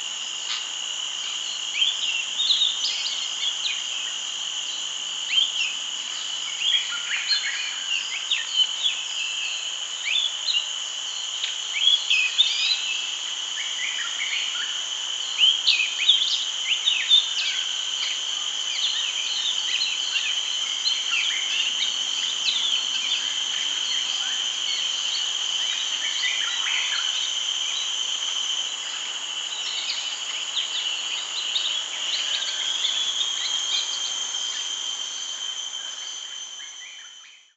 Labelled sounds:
Green-backed Flycatcher (Ficedula elisae)
- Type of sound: subsong